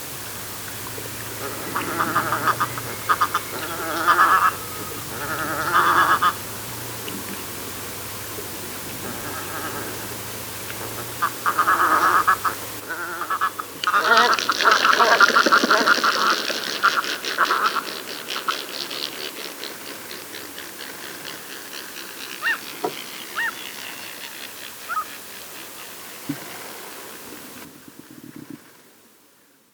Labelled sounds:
Pink-footed Goose (Anser brachyrhynchus)